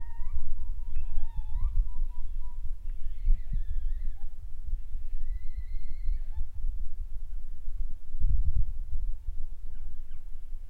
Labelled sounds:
Northern Saw-whet Owl (Aegolius acadicus)
- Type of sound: alarm call, call
- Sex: male
- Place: Big Santa Anita Canyon, San Gabriel Mountains, Los Angeles County, California, United States
- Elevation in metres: 600
- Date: 2016-12-17 17:39
- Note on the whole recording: Multiple sounds by at least two northern saw-whet owls. The monotonous toots are male advertising calls. The sharp "ksew, ksew" and wavering wails are also saw whet sounds that could be made by either sex. One saw-whet was making the toots spontaneously when I arrived on my mountain bike. I got a recording and then the sounds stopped. I whistled an imitation for roughly 20 seconds and then the toots resumed. Three minutes later the other sounds started. The sounds are relatively soft and it helps to use earbuds or headphones to hear the recording. Uploaded to document the variety of sounds and the presence of this species at an unusually low elevation where they are seldom recorded in Los Angeles County. There are also human voices from two hikers in the recording. Equipment: Sony PCM-M10 recorder and a Sennheiser ME67 microphone with the low-cut filter off (unfortunately--this introduced noise from wind). Edits to the file: trimmed at the end and amplified by 10 dB